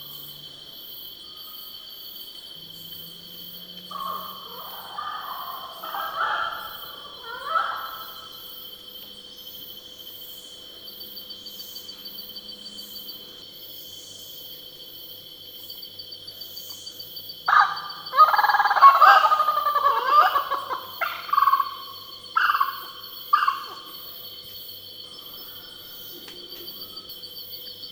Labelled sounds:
Orange-footed Scrubfowl (Megapodius reinwardt)
- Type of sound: call